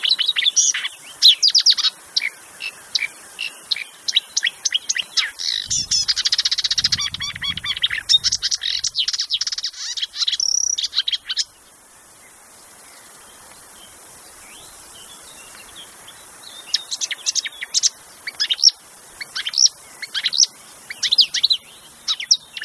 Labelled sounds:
Marsh Warbler (Acrocephalus palustris)
- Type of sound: song